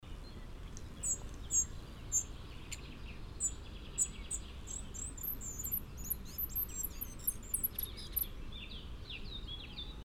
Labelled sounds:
Mediterranean Flycatcher (Muscicapa tyrrhenica)
- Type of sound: song
- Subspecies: balearica
- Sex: male
- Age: adult
- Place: Majorca (near Pollença), Illes Balears, Illes Balears, Spain
- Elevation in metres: 10
- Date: 2016-05-24 07:30